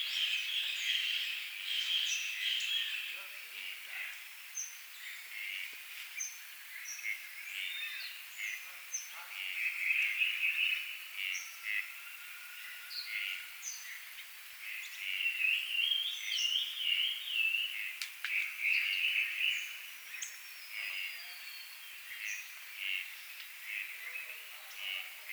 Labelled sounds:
Green-billed Toucan (Ramphastos dicolorus)
- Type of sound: song